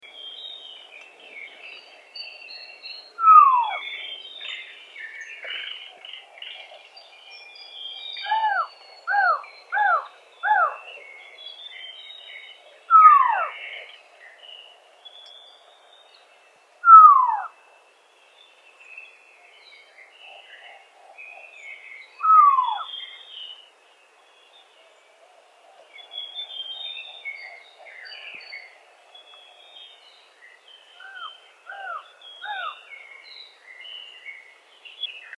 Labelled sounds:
Bar-tailed Trogon (Apaloderma vittatum)
- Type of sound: call
- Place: Chisongeli forest, Mulanje, Southern Region, Malawi
- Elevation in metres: 1700
- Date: 2020-12-04 17:13